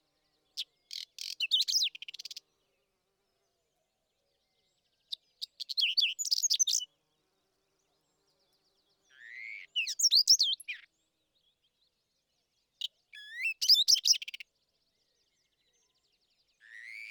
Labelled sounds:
Whinchat (Saxicola rubetra)